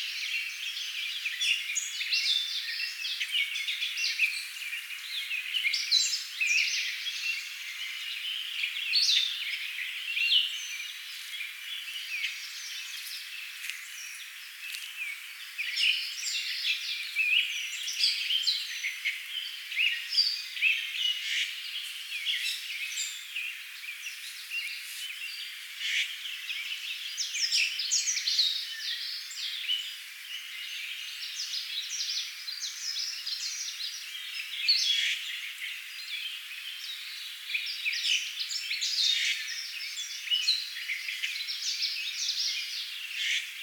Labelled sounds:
Canada Warbler (Cardellina canadensis)
- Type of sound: song